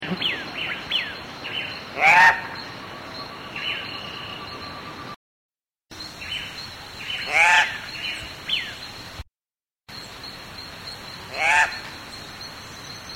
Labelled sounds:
Andean Cock-of-the-rock (Rupicola peruvianus)
- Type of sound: call
- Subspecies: saturatus
- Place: Serranías Beu & Chepete, Pilón Lajas Biosphere R., La Paz, Bolivia
- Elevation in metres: 750
- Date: 1998-09-14 16:21
- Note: A lone female.Long silent intervals were removed. At 1200 - 1300 m